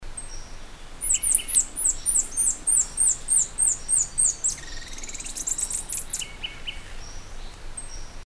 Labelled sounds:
Violet-tailed Sylph (Aglaiocercus coelestis)
- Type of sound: call
- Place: Reserva Las Grallarias, Mindo, Pichincha, Ecuador
- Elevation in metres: 1800
- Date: 2010-10-18 10:30